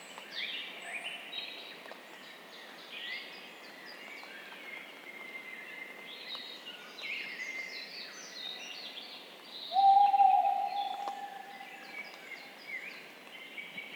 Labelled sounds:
Tawny Owl (Strix aluco)
- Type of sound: song